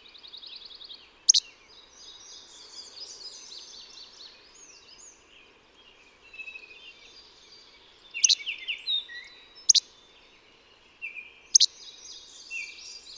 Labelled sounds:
Least Flycatcher (Empidonax minimus)
- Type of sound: song